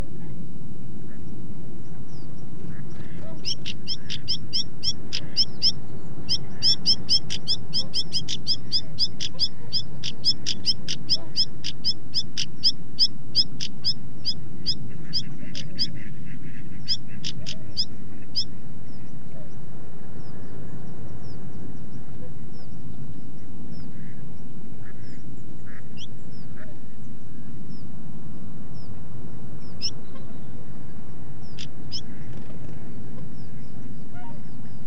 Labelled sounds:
European Stonechat (Saxicola rubicola)
- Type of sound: call
- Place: Carne, Wexford, County Wexford, Ireland
- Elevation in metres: 0
- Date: 2022-09-08 07:30